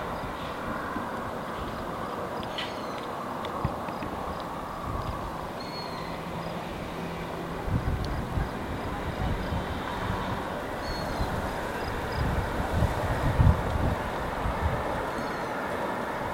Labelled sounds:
Long-eared Owl (Asio otus)
- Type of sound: begging call